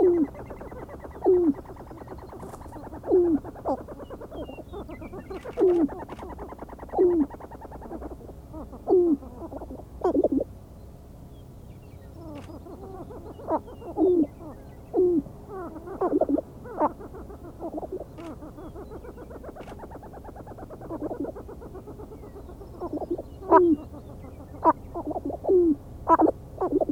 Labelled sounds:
Sharp-tailed Grouse (Tympanuchus phasianellus)